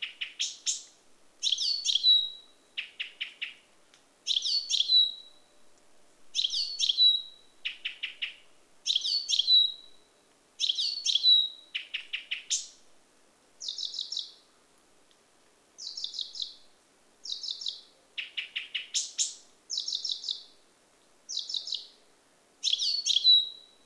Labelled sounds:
Blyth's Reed Warbler (Acrocephalus dumetorum)